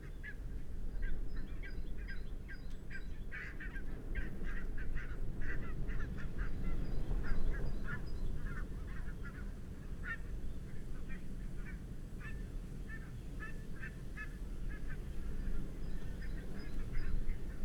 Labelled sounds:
Barnacle Goose (Branta leucopsis)